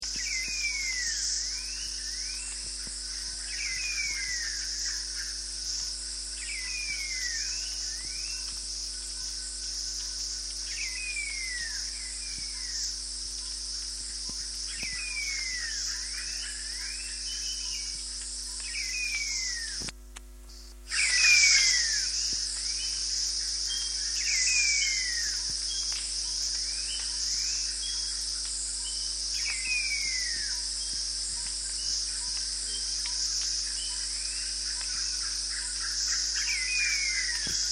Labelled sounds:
Honeyguide Greenbul (Baeopogon indicator)
- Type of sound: song
- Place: Kambui Hills Forest Reserve, Sierra Leone
- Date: 2006-12-11